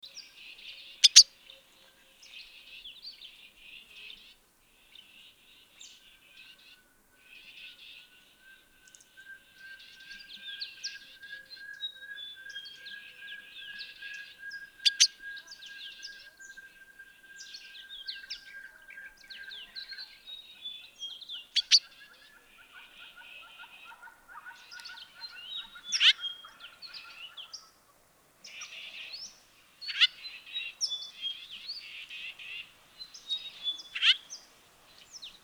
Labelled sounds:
Yellow-spotted Bush Sparrow (Gymnoris pyrgita)
- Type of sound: call
- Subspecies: pyrgita
- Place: Sof Omar, Ethiopia
- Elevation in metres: 1200
- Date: 2015-01-01 10:45
- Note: calls from one of a pair of birds moving at mid-level through some tall trees along the bottom of a dry drainage, responding to playback of Pearl-spotted Owlet